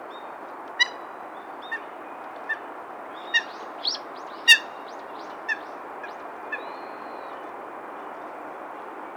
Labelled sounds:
Eurasian Coot (Fulica atra)
- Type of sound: call
- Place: Kasai Rinkai Park, Japan
- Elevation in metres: 10
- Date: 2023-12-27 06:30